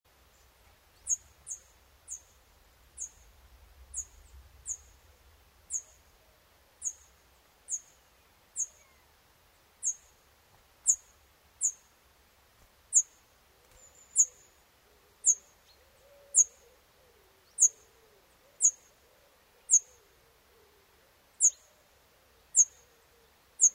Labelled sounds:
Cirl Bunting (Emberiza cirlus)
- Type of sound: call, flight call, song
- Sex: male
- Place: Valle del Guadiato (near Villaviciosa de Córdoba), Córdoba, Andalucía, Spain
- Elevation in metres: 320
- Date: 2018-01-18